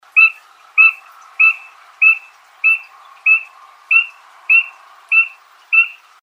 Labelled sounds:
Unicolored Tapaculo (Scytalopus unicolor)
- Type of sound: call
- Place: El Molino, Maranon Valley, Peru
- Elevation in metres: 3400
- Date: 2010-12-18